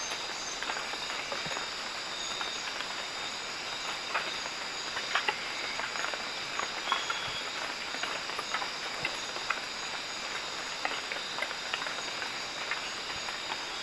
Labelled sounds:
Choco Screech Owl (Megascops centralis)
- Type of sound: song